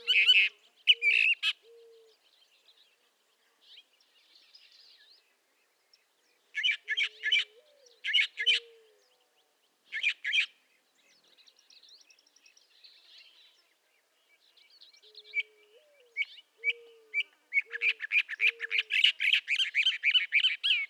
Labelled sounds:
Northern Mockingbird (Mimus polyglottos)